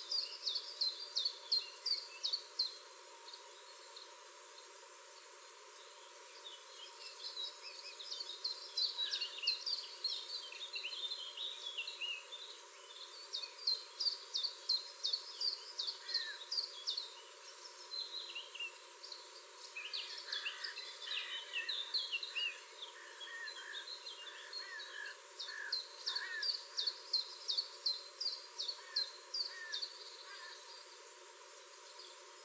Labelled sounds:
Eurasian Blackcap (Sylvia atricapilla)
- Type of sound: song